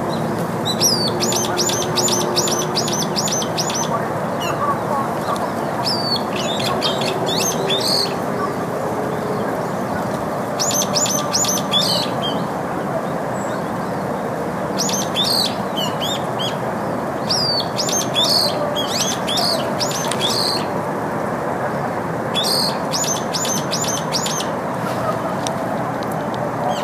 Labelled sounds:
Brown-eared Bulbul (Hypsipetes amaurotis)
- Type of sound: song